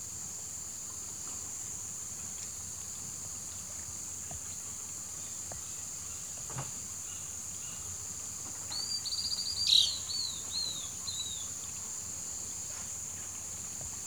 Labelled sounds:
Brown Jacamar (Brachygalba lugubris)
- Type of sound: song
- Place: Sacha Lodge, Sucumbios, Ecuador
- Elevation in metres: 250
- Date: 2006-08-09 08:15
- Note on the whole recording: Response to playback from a single bird between 10-17m up in trees in trees over 'Finca' beside Rio Napo